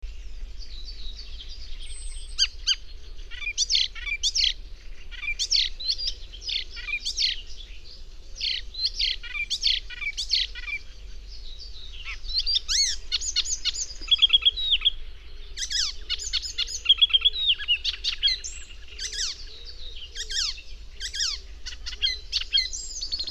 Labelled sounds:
Icterine Warbler (Hippolais icterina)
- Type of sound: song
- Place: Gmina Białowieża, Hajnówka County, Podlaskie Voivodeship, Poland
- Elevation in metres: 160
- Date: 2007-05-30 12:00